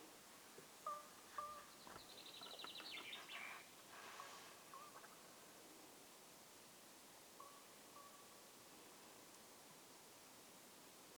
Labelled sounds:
Northern Raven (Corvus corax)
- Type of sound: call
- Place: Kuhmo (near Kuikka), Kehys-Kainuu, Kainuu, Finland
- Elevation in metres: 220
- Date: 2022-05-24 22:30